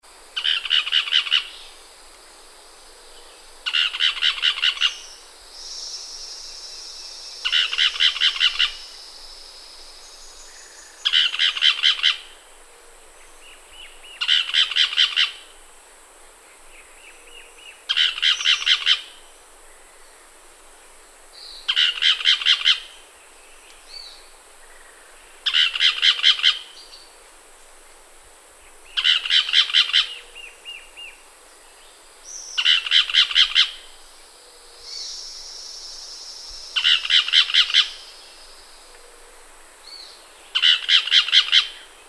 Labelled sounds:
Pernambuco Foliage-gleaner (Automolus lammi)
- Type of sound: canto
- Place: RPPN Gargaú, Santa Rita-PB, Paraíba, Brazil
- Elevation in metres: 30
- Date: 2015-02-19 08:25
- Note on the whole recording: habitat:Mata Atlântica; recorder:Sony PCM-M10; microphone:Sennheiser ME-066; weather:Ensolarado